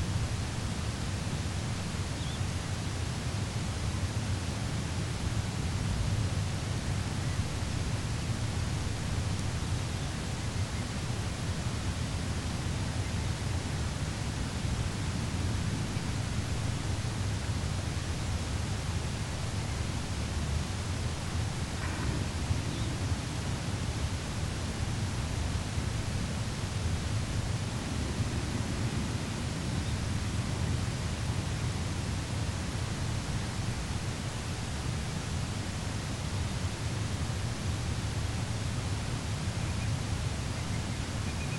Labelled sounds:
Eurasian Whimbrel (Numenius phaeopus)
- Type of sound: nocturnal flight call